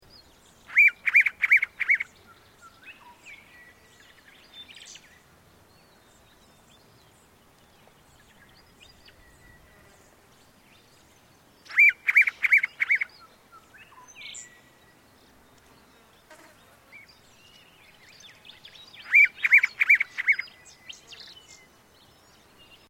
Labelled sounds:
Hooded Robin (Melanodryas cucullata)
- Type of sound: song
- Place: Capertee Valley, NSW, Australia
- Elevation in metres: 377
- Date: 2000-09-29 9:36